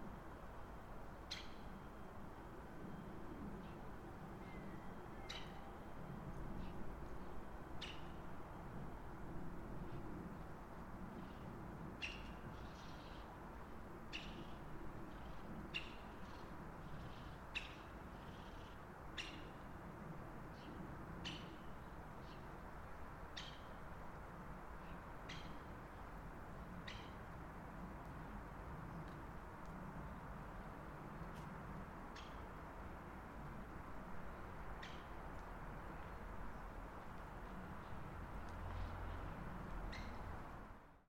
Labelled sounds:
Syrian Woodpecker (Dendrocopos syriacus)
- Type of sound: call